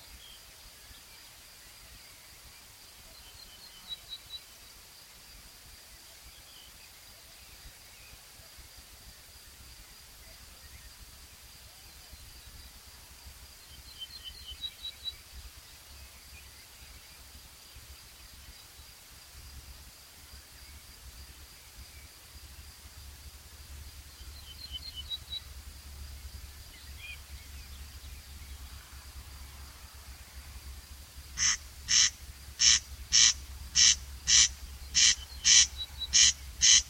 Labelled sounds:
Corn Crake (Crex crex)
- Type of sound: song